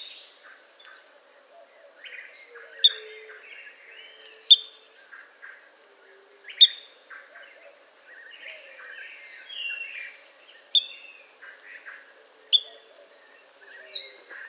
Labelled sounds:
Streak-backed Oriole (Icterus pustulatus)